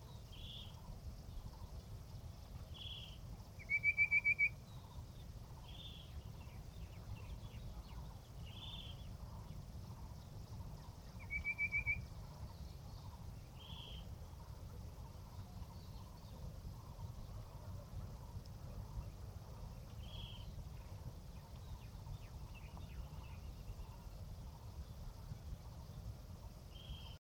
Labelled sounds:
Black-chinned Babbler (Cyanoderma pyrrhops)
- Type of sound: song